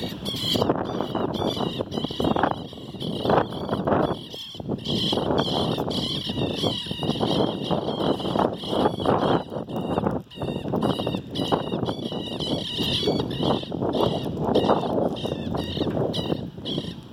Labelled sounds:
Southern Lapwing (Vanellus chilensis)